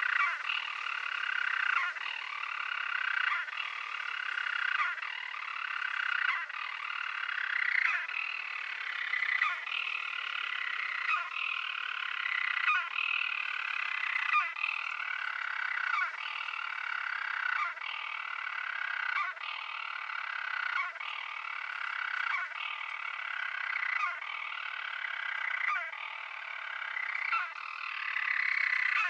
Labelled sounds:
European Storm Petrel (Hydrobates pelagicus)